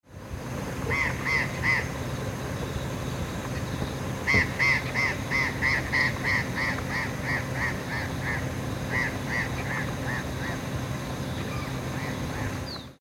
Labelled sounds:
Burrowing Parrot (Cyanoliseus patagonus)
- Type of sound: call
- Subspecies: andinus
- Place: Tucumán: Quilmes, Argentina
- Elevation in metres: 1770
- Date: 2000-02-28
- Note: Tape ref. NK A 526-536